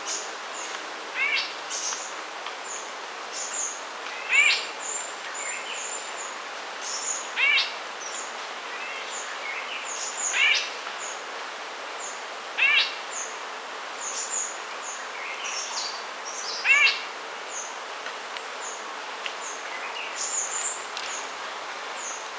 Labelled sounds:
Grey-eyed Bulbul (Iole propinqua)
- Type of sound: song